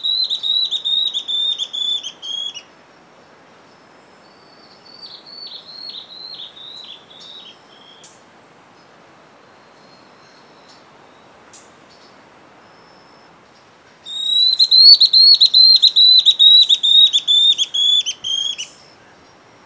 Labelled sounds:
Spotted Antbird (Hylophylax naevioides)
- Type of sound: song